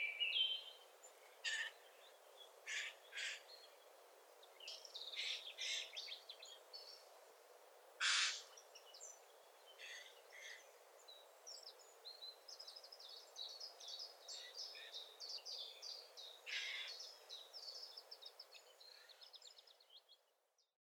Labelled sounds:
Eurasian Jay (Garrulus glandarius)